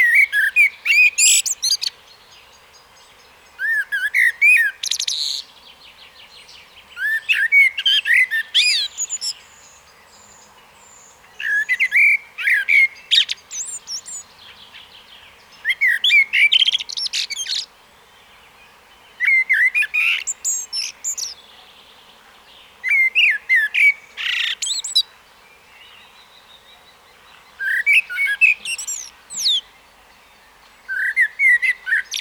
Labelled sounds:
Common Blackbird (Turdus merula)
- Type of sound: song